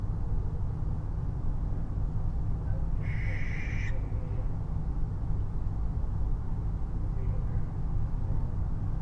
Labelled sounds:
Western Barn Owl (Tyto alba)
- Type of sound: nocturnal flight call
- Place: Fota Island Resort, Cork, County Cork, Ireland
- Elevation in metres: 20
- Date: 2022-07-17 02:00